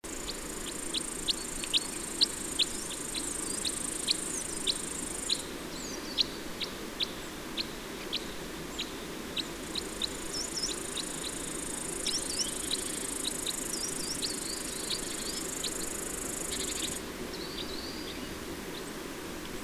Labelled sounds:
Red Crossbill (Loxia curvirostra)
- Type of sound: flight call
- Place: Lutowiska, Bieszczady County, Podkarpackie Voivodeship, Poland
- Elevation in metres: 750
- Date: 2012-10-01 14:00
- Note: I decide to separate recording of breeding birds from Carpathian Mountains in separate "Carpathian Spruce cohort" of birds with code "G" I prefer to name them as "cohorts" instead of "types". In the work of Magnus S Robb the birds has similar right arm with important marked "step" of sound as have e and d from B type reported mostly from around the Mediterranean Sea including L.c. poliogyna on the West but not Eastern L.c. guillemardi